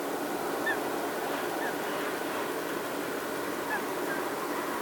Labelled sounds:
Eurasian Coot (Fulica atra)
- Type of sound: nocturnal flight call
- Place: Uppsala, Uppsala, Uppsala län, Sweden
- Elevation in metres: 30
- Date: 2022-03-14 23:05
- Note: Nocmig in suburban Uppsala